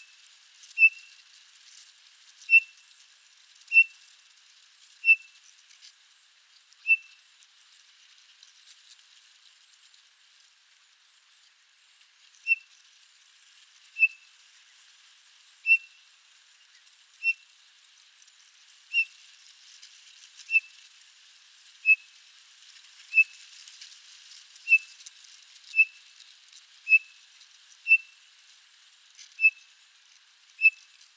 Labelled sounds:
Townsend's Solitaire (Myadestes townsendi)
- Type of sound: call